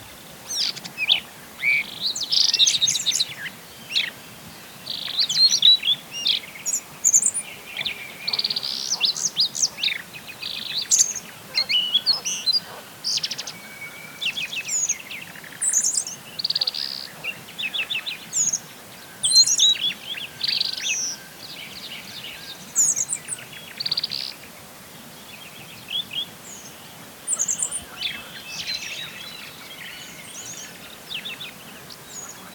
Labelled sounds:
Rufous-tailed Scrub Robin (Cercotrichas galactotes)
- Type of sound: song
- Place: Kakheti, Georgia
- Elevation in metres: 280
- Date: 2023-05-15 12:00